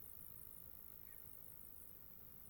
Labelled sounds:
Little Bittern (Ixobrychus minutus)
- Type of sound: nocturnal flight call
- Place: Arrondissement de Dole (near Champagne-sur-Loue), Jura, Bourgogne-Franche-Comté, France
- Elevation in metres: 280
- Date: 2021-08-27 01:00